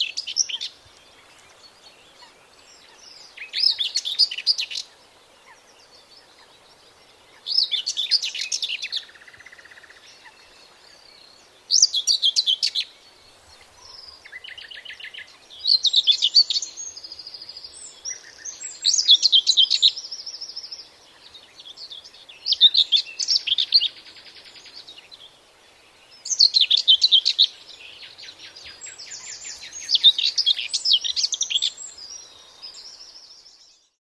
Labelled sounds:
Common Whitethroat (Curruca communis)
- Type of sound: Song